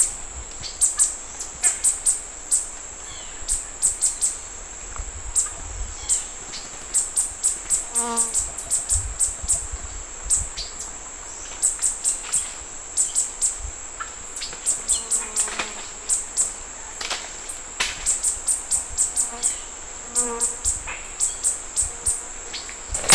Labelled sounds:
Purple Honeycreeper (Cyanerpes caeruleus)
- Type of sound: call